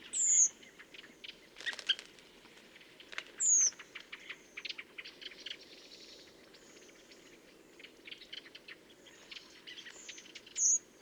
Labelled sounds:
Redwing (Turdus iliacus)
- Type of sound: flight call